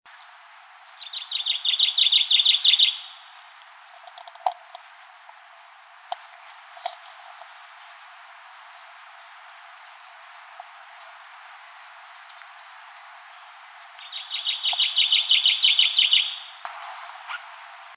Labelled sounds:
Evergreen Forest Warbler (Bradypterus lopezi)
- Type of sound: song
- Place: Mubwindi trail, Ruhija, Bwindi Impenetrable Forest, Uganda
- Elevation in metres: 2200
- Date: 2012-09-08 12:00